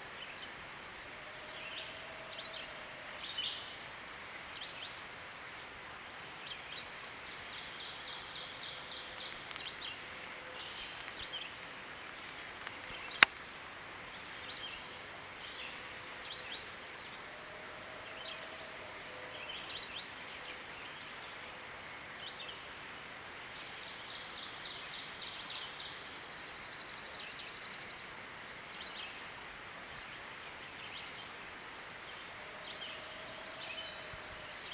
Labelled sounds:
Eastern Screech Owl (Megascops asio)
- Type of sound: song